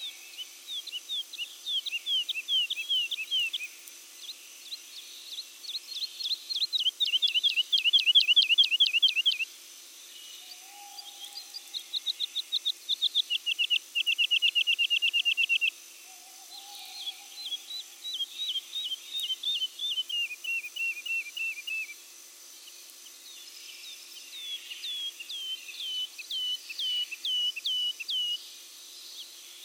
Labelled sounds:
Woodlark (Lullula arborea)
- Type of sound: song
- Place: Hov, Uppsala, Uppsala län, Sweden
- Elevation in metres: 30
- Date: 2019-04-03 05:00